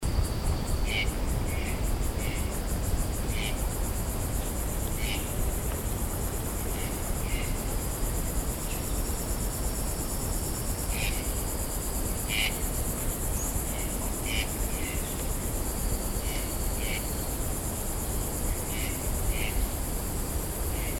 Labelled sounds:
Green-billed Toucan (Ramphastos dicolorus)
- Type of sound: song
- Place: Parque Nacional Itatiaia (Hotel Simon), Rio de Janeiro, Brazil
- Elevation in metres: 1080
- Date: 2004-02-19